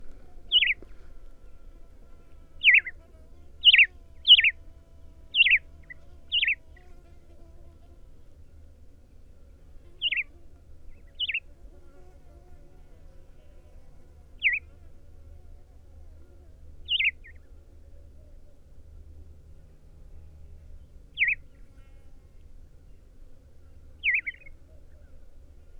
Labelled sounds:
Desert Lark (Ammomanes deserti)
- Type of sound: call
- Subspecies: saturata
- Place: Dhofar Governorate, Oman
- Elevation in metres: 440
- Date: 2018-11-20 09:30